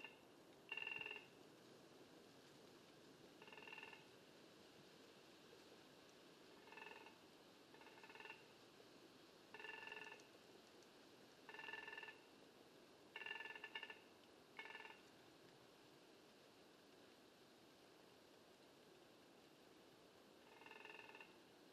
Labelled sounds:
Arizona Woodpecker (Leuconotopicus arizonae)
- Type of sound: drumming